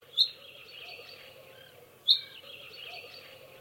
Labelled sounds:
Common Chaffinch (Fringilla coelebs)
- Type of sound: call
- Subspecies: coelebs
- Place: Kala-altaat, Joutsa, Central Finland, Finland
- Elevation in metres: 110
- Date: 2008-05-24 07:00